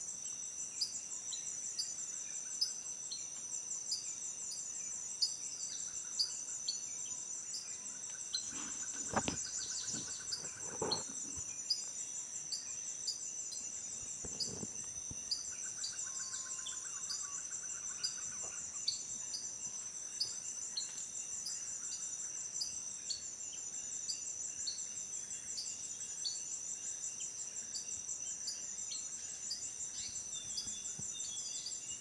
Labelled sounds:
Western Bluebill (Spermophaga haematina)
- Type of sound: call
- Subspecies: pustulata
- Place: Djomo, Bayanga, Sangha-Mbare, Central African Republic
- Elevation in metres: 380
- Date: 2021-01-08 07:30